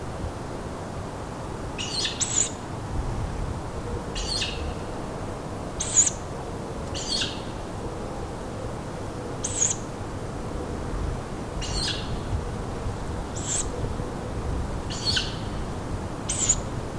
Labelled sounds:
Tawny Owl (Strix aluco)
- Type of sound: begging call
- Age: juvenile
- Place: Volkspark Schönholzer Heide (near Berlin), Berlin, Germany
- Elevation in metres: 40
- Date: 2022-04-18 21:00
- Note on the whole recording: Apparently 2 juveniles of different age in nest. One bird seen is a fledged juvenile capable flying. About 100m from last year's nest. Recorded from 50m distance. Directional microphone, windscreen, 100Hz low-cut filter. Normalized at -1dB